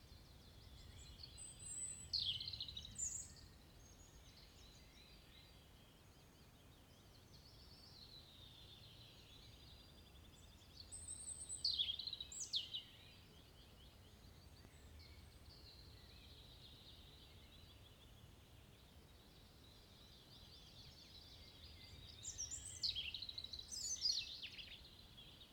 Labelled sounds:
European Robin (Erithacus rubecula)
- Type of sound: song